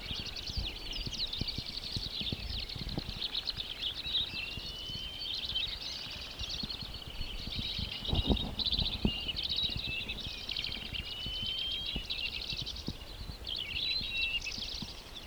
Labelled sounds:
Melodious Lark (Mirafra cheniana)